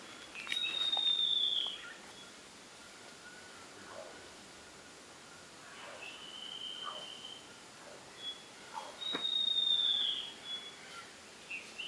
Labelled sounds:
Southern Chestnut-tailed Antbird (Sciaphylax hemimelaena)
- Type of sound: song
- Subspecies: pallens
- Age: adult
- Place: Sinop, Cascalheiras - Mato Grosso, Brazil
- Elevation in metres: 340
- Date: 2022-09-22 8:24
- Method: in the hand